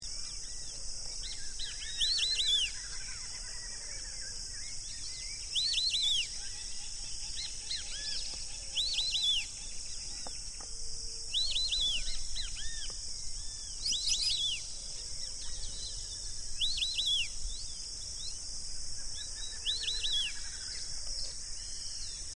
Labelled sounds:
White-faced Whistling Duck (Dendrocygna viduata)
- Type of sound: call
- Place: Reserva Ecológica de Guapi Açu (REGUA), RJ, Brazil
- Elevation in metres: 30
- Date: 2011-11-12 07:35
- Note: At the wetland pond near the volunteer dorms and lodge